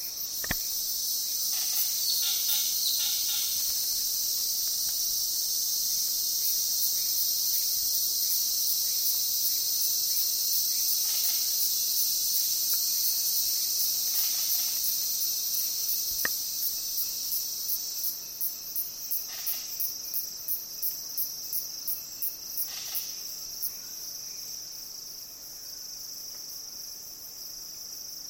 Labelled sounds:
Spangled Drongo (Dicrurus bracteatus)
- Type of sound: call
- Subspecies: morotensis
- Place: East Morotai, Morotai Island, North Maluku, Indonesia
- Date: 2014-06-30 09:50
- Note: Call or song, in logged-forest & second growth